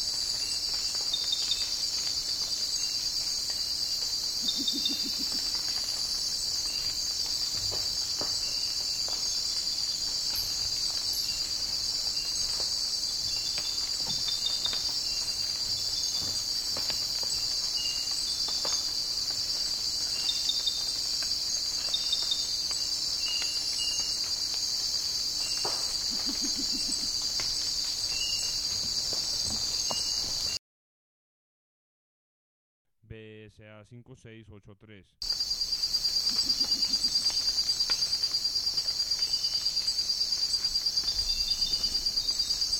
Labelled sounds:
Spectacled Owl (Pulsatrix perspicillata)